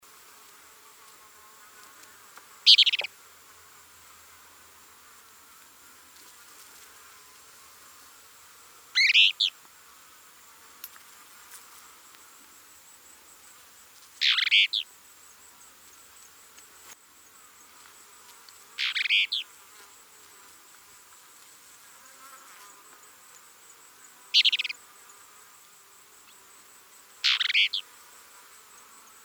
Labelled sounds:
Plain-crested Elaenia (Elaenia cristata)
- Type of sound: song
- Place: Mucugê, Chapada Diamantina, Bahia, Brazil
- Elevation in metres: 1000
- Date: 2002-07-19 15:12
- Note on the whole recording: campo rupestre - same bird as recorded in XC81531